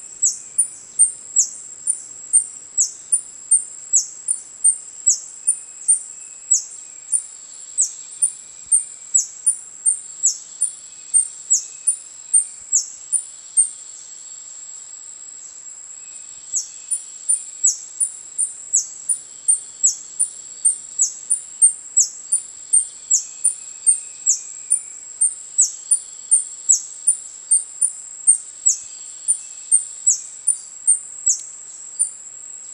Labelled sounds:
Tooth-billed Hummingbird (Androdon aequatorialis)
- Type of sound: song